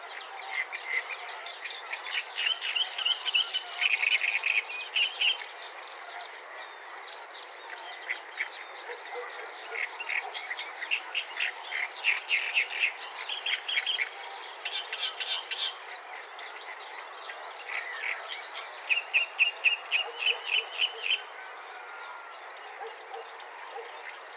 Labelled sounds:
Zitting Cisticola (Cisticola juncidis)
- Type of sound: song
- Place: Parc Natural El Fondo d'Elx-Crevillent, Spain
- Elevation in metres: 0
- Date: 2023-04-23 06:30